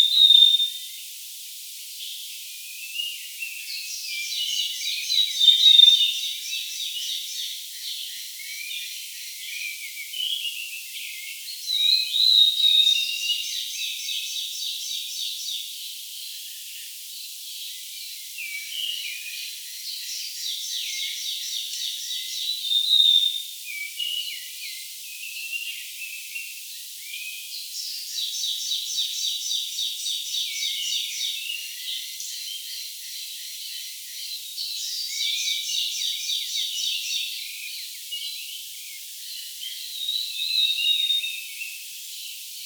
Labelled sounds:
Swynnerton's Robin (Swynnertonia swynnertoni)
- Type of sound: song